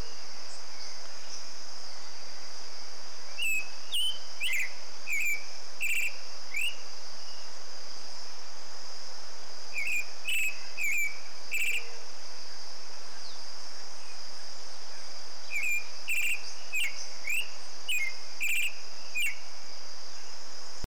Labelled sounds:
Creamy-bellied Thrush (Turdus amaurochalinus)
- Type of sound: song